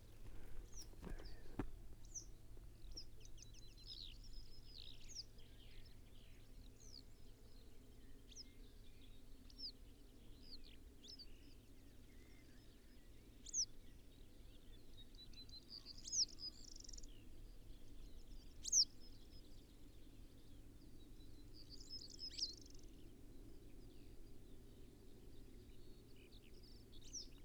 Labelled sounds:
Western Yellow Wagtail (Motacilla flava)
- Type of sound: call, flight call
- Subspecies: flavissima
- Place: Ryedale District (near West Lutton), North Yorkshire, England, United Kingdom
- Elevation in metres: 110
- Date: 2023-06-15 06:17